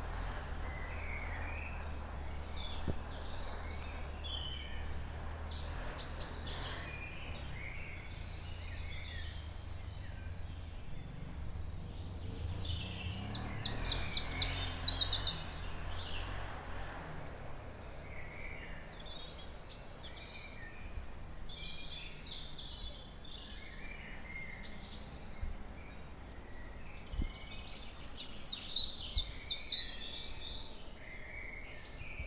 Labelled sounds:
Iberian Chiffchaff (Phylloscopus ibericus)
- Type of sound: song